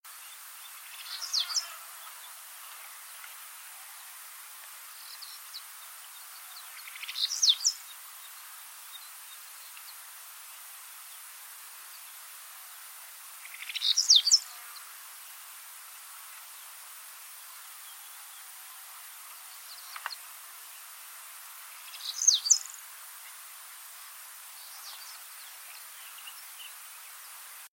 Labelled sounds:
Cinnamon-breasted Bunting (Emberiza tahapisi)
- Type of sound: song
- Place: Adelaide, Amatole, Eastern Cape, South Africa
- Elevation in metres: 500
- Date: 2016-04-03 10:00
- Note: Bird seen calling from a wire fence